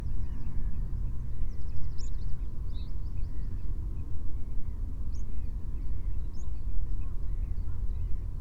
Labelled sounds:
Water Pipit (Anthus spinoletta)
- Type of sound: flight call
- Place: Tzummarum, Waadhoeke, Friesland, Netherlands
- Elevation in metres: 0
- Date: 2024-03-19 08:30